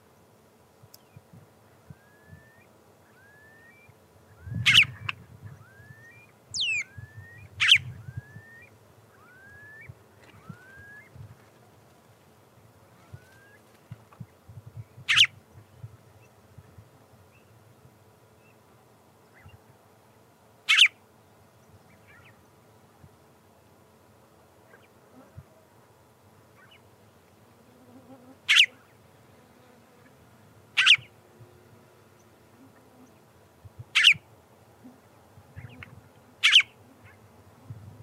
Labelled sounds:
Yellow-rumped Marshbird (Pseudoleistes guirahuro)
- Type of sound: call